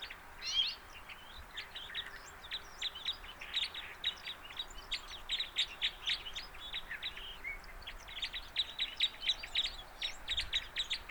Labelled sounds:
Red Crossbill (Loxia curvirostra)